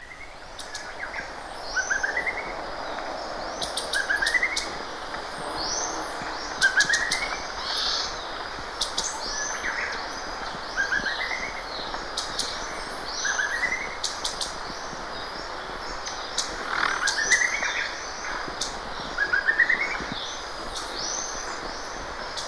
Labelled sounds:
Plain Antvireo (Dysithamnus mentalis)
- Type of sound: call
- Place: Yacambu NP, Lara, Venezuela
- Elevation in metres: 1300
- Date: 1997-12-22 10:00
- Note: ID certainty 100%. (Archiv. tape 63 side A track 36 seq. A)